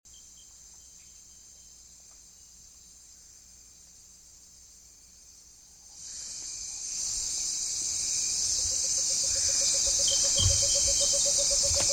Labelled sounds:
Tawny-bellied Screech Owl (Megascops watsonii)
- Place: PNN Chiribiquete, cunaré- Amú, Colombia
- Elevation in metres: 350
- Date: 2001-02-01